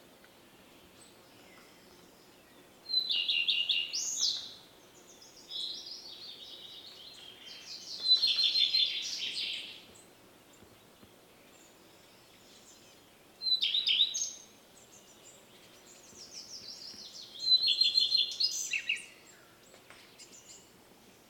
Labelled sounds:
Common Redstart (Phoenicurus phoenicurus)
- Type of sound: song
- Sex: male
- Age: adult
- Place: Gmina Bojanowo (near Gościejewice), Powiat rawicki, Wielkopolskie, Poland
- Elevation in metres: 100
- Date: 2022-06-05 06:10
- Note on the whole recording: Small afforestation in farmland. Close to village scattered houses. Recorder ZoomH5+Sennheiser MKE600. No edit